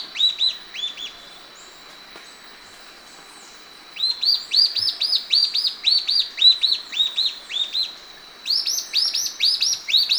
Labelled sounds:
Spot-backed Antbird (Hylophylax naevius)